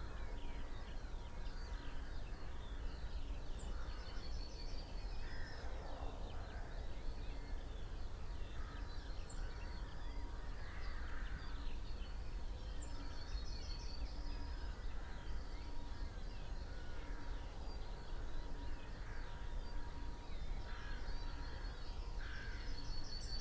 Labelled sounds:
Carrion Crow (Corvus corone)